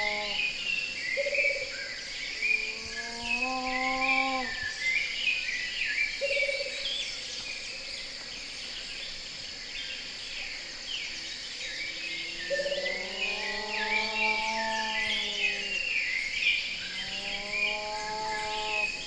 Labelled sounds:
Rufescent Tiger Heron (Tigrisoma lineatum)
- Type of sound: song